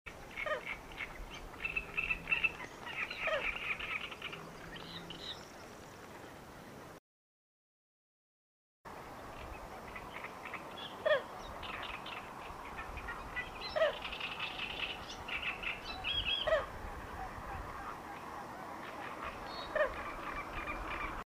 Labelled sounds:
Red-knobbed Coot (Fulica cristata)
- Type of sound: call
- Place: dehesa de abajo, puebla del río, sevilla, andalucía, Spain
- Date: 2015-05-06
- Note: Cerca de la Dehesa de Abajo hay un lugar donde se recuperan aves heridas y se realiza reproducción en cautividad de varias especies una de las cuales es Fulica Cristata. Periódicamente se realizan sueltas de individuos para reforzar las poblaciones naturales de la especie, bastante escasas en nuestro país, de lo cual se deduce que gran parte, si no la totalidad, de los individuos vistos en el lugar proceden de la cañada. Esta reserva concertada consta de una gran laguna rodeada de vegetación riparia y con una isleta en el centro, una zona abierta y zonas arboladas cubiertas de pinos y acebuches. En el lugar se encuentra la mayor colonia de Ciconia Ciconia sobre acebuche que existe en Europa